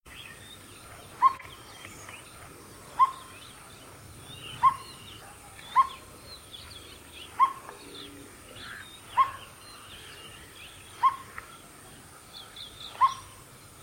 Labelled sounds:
Coppersmith Barbet (Psilopogon haemacephalus)
- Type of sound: call
- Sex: male
- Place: Manipal, India
- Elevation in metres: 100
- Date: 2015-01-11 17:30